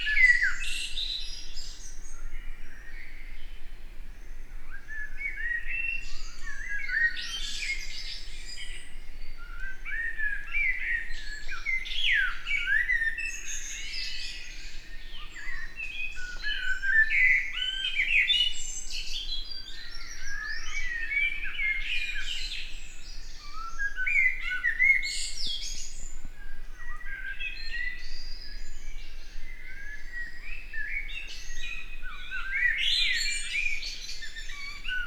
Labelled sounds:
Common Blackbird (Turdus merula)
- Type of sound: song